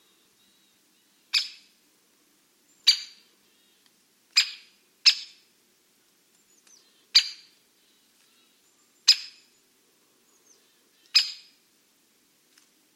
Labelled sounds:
Eurasian Three-toed Woodpecker (Picoides tridactylus)
- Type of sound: call
- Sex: male
- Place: Balsfjord kommune, Troms, Norway
- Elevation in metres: 80
- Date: 2007-05-14 09:30